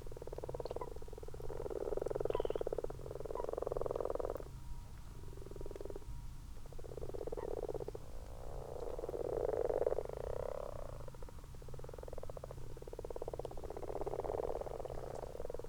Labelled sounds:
Common Frog (Rana temporaria)
- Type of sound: advertisement call